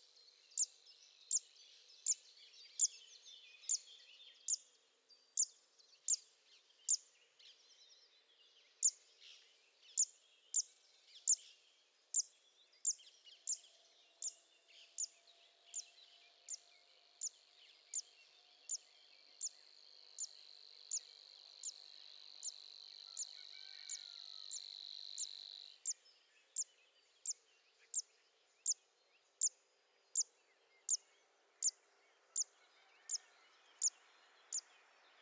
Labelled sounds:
Zitting Cisticola (Cisticola juncidis)
- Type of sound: song